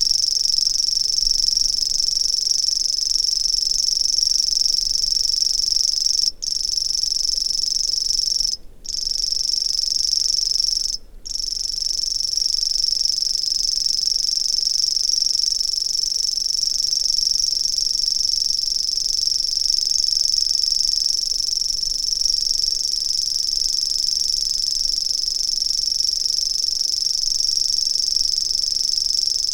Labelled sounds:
Common Grasshopper Warbler (Locustella naevia)
- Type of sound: song